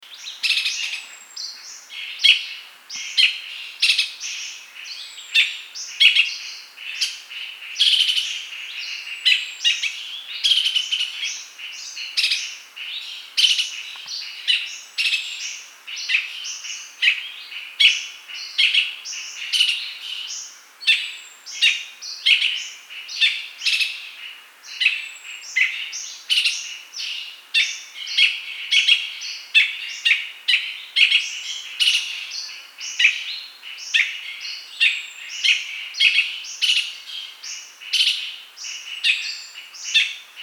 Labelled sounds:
Yellow-streaked Greenbul (Phyllastrephus flavostriatus)
- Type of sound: call
- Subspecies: uzungwensis
- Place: Uswun Unga Scarp Fores Nat Forest Reserve, above Uluti, Udzungwa Mts., Tanzania
- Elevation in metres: 1600
- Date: 2017-10-04 15:58
- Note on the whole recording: Possibly Placid Greenbul in background